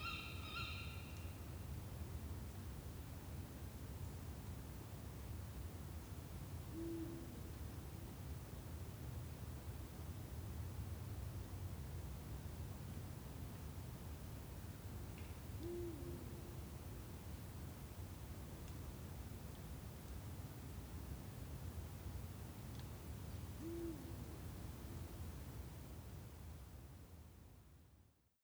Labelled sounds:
Tawny Owl (Strix aluco)
- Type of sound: alarm call